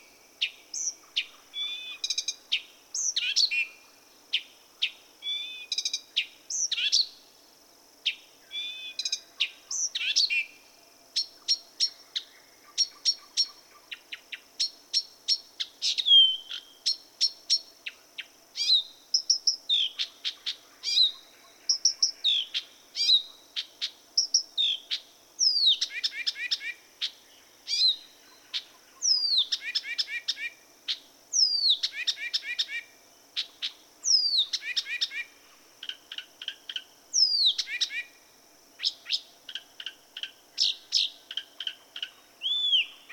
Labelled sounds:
Blyth's Reed Warbler (Acrocephalus dumetorum)